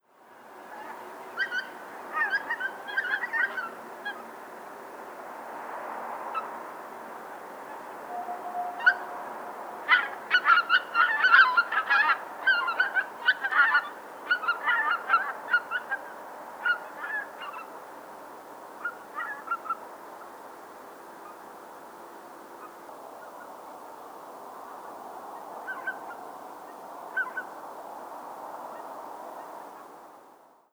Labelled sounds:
Greater White-fronted Goose (Anser albifrons)
- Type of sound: flight call, nocturnal flight call
- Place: Tartu, Tartu City, Tartu maakond, Estonia
- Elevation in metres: 70
- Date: 2022-05-10 23:00